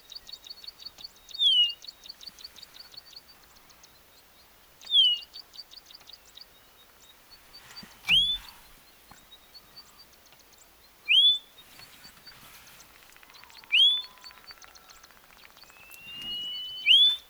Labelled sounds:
Cape Longclaw (Macronyx capensis)
- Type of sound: call